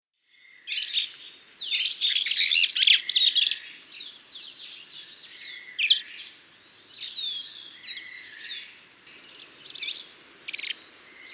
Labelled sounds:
Sooty Thrush (Turdus nigrescens)
- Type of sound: song
- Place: Mirador de Quetzales, km70 Cerro de la Muerte, San José, Costa Rica
- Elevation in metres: 2750
- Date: 2010-03-18 05:20
- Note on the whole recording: (Background: Dusky Nightjar, Rufous-collared Sparrow)